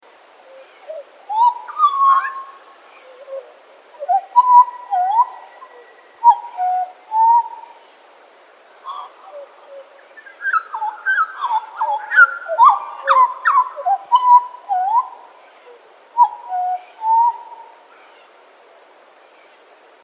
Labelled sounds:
Hooded Butcherbird (Cracticus cassicus)
- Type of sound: song
- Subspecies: cassicus
- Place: Batanta Island, Indonesia
- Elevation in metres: 40
- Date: 2009-08-02